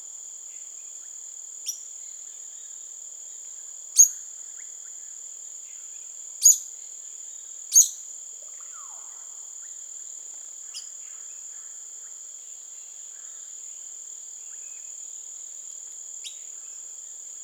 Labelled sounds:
Yellow-olive Flatbill (Tolmomyias sulphurescens)
- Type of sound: call